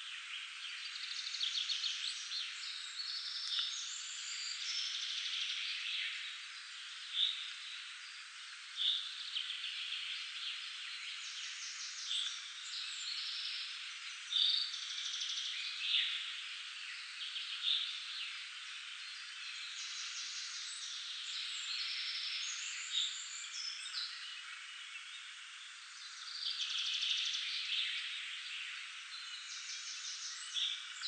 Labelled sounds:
Common Chaffinch (Fringilla coelebs)